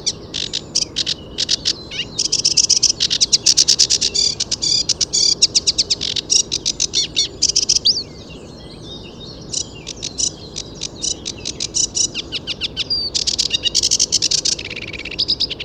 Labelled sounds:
Sedge Warbler (Acrocephalus schoenobaenus)
- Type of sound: song